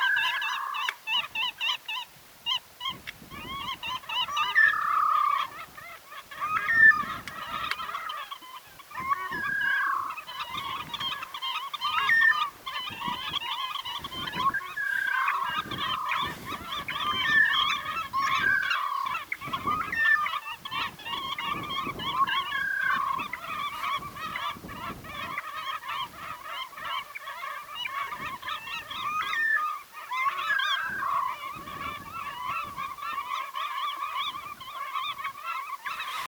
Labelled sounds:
Hooded Grebe (Podiceps gallardoi)